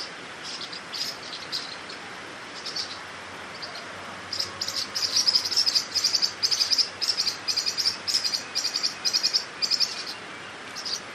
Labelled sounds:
Pacific Parrotlet (Forpus coelestis)
- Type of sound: song